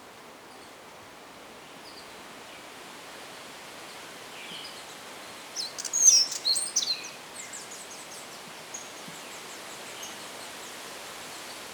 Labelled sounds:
Reunion Stonechat (Saxicola tectes)
- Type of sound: song